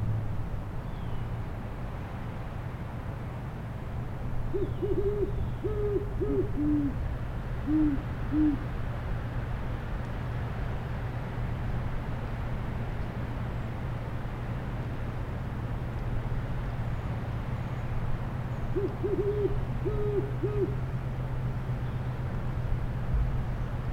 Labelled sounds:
Great Horned Owl (Bubo virginianus)
- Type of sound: song